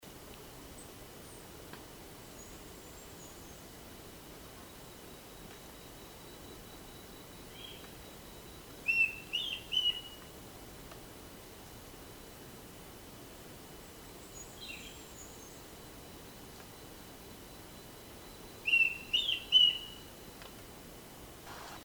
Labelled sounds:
Cundinamarca Antpitta (Grallaria kaestneri)
- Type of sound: song
- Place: Farallones de Medina (Cundinamarca), Colombia
- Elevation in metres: 1900
- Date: 2011-02-06 08:00